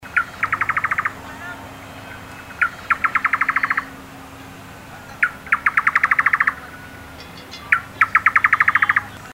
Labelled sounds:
Madagascar Nightjar (Caprimulgus madagascariensis)
- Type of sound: song
- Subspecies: madagascariensis
- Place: Mahajanga, Madagascar
- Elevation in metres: 40
- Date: 2013-12-03 05:30